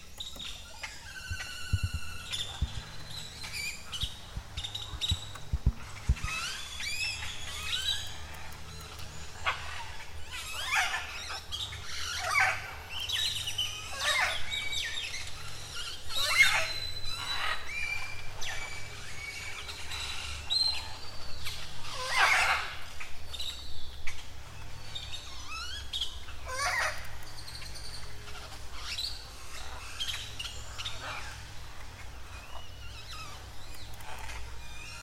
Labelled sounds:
Great-tailed Grackle (Quiscalus mexicanus)
- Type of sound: song